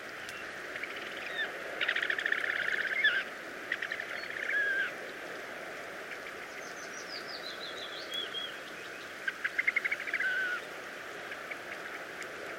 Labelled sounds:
Horned Grebe (Podiceps auritus)